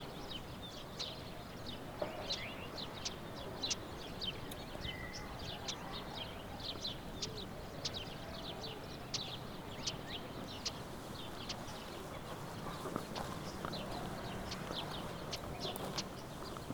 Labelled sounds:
Red-breasted Wheatear (Oenanthe bottae)
- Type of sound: alarm call
- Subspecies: bottae
- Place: Al Namas, Al Namas, Aseer Province, Saudi Arabia
- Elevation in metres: 2300
- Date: 2023-07-02 17:00
- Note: No audio recordings of this taxon from southwestern Arabia existed so I used a recording of Rusty-breasted Wheatear (O. frenata) from Ethiopia to try and induce counter singing by Buff-breasted (O. bottae) in Saudi Arabia. In this instance, one of the pair began giving an alarm call perhaps in response to the playback or to my presence nearby